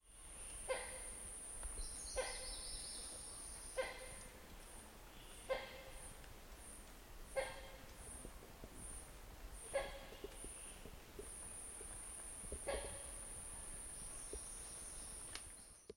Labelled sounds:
Rufous-necked Hornbill (Aceros nipalensis)
- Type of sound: call
- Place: below Sessni camp, EagleNest, India
- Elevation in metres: 1200
- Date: 2015-04-04 10:00
- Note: At least one pair in area; calling in forest in mist. not far below the former camp at Sessni